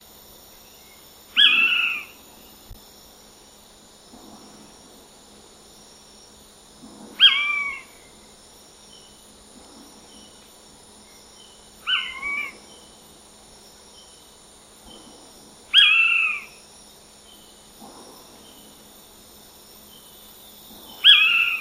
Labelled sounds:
Blue-headed Pitta (Hydrornis baudii)
- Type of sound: call
- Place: Borneo Rainforest Lodge, Danum Valley, Sabah, Borneo, Malaysia
- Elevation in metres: 170
- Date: 2015-01-14 12:00